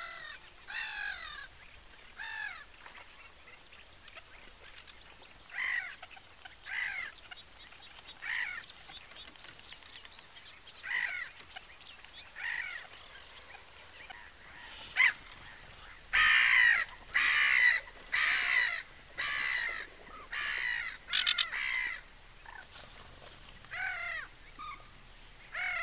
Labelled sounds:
Black-headed Gull (Chroicocephalus ridibundus)